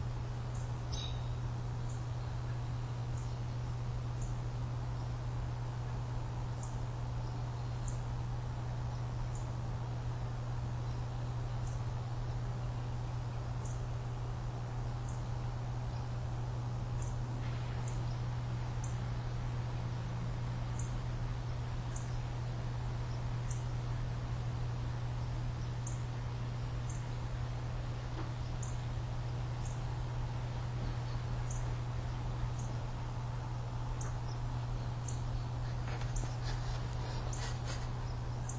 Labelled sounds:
American Robin (Turdus migratorius)
- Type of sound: call